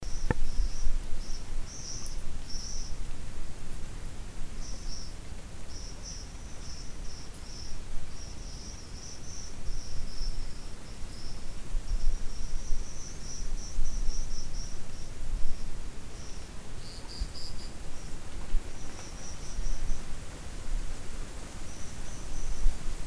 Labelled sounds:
Neotropical Palm Swift (Tachornis squamata)
- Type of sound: flight call
- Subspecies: semota
- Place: Puerto Gaitán, Meta, Colombia
- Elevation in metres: 160
- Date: 2018-11-18 14:28
- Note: Recording made in Gallery forest of Estero Manacal near to Manacacias River